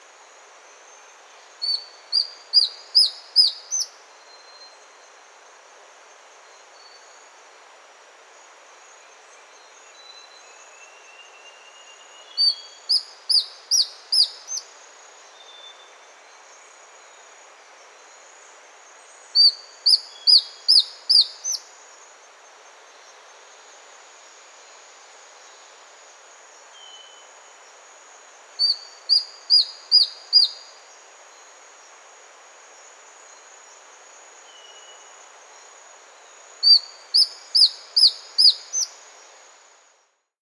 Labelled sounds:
Magdalena Antbird (Sipia palliata)
- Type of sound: song
- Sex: male
- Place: Rio Claro reserve, San Francisco, Antioquia, Colombia
- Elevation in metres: 320
- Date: 2018-07-10 06:00